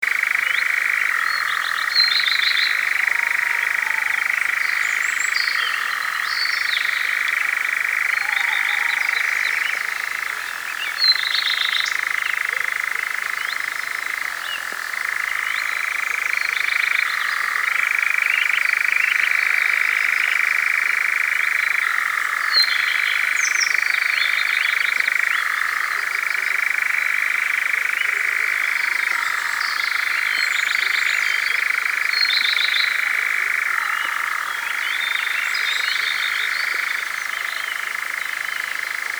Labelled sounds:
European Nightjar (Caprimulgus europaeus)
- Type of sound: song
- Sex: male
- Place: Gmina Police, policki, Województwo zachodniopomorskie, Poland
- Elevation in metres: 20
- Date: 2015-06-17 04:00